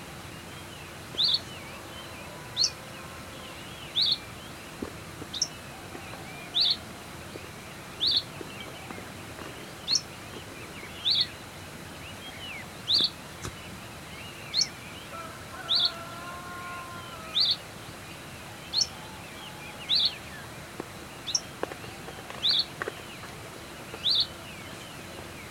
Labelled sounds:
Bran-colored Flycatcher (Myiophobus fasciatus)
- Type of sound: dawn song